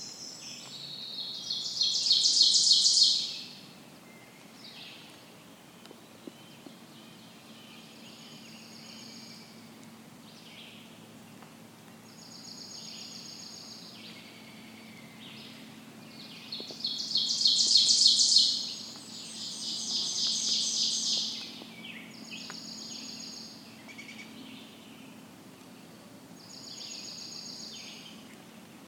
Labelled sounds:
Ovenbird (Seiurus aurocapilla)
- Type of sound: song